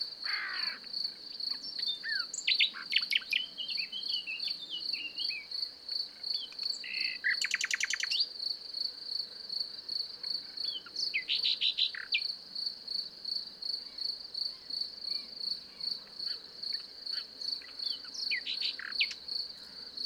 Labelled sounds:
Common Nightingale (Luscinia megarhynchos)
- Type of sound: song